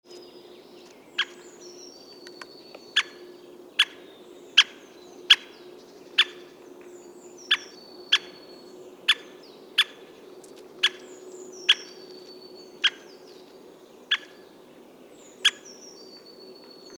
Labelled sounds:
White-backed Woodpecker (Dendrocopos leucotos)
- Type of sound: call
- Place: Sweden
- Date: 2011-03-30 09:01
- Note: call from female. Because of the species extremely vulnerable position in Sweden have no location specified